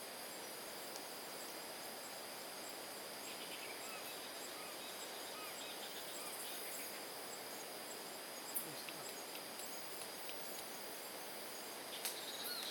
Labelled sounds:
Tropical Shearwater (Puffinus bailloni)
- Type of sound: call